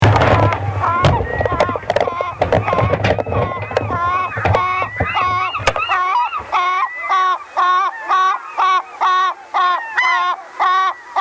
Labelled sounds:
Glaucous-winged Gull (Larus glaucescens)
- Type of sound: call
- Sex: male
- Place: Protection Island, Jefferson, Washington, United States
- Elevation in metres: 0
- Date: 2012-06-14 13:11
- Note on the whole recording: This call was recorded during the 2012 nesting season. The call has not been modified